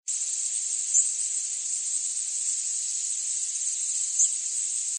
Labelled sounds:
Vesper Sparrow (Pooecetes gramineus)
- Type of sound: flight call
- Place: Huntingdon Valley, PA, United States
- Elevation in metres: 50
- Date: 2010-10-30